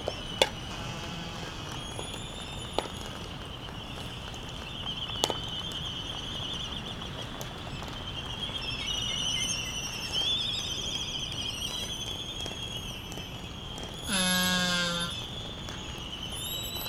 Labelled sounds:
Laysan Albatross (Phoebastria immutabilis)